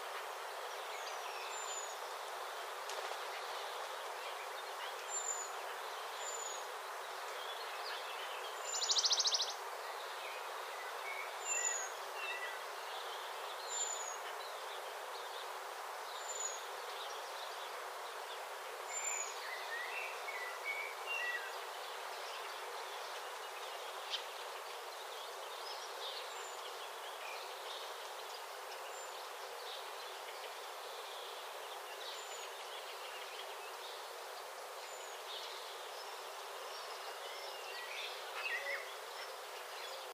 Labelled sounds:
Common Blackbird (Turdus merula)
- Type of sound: alarm call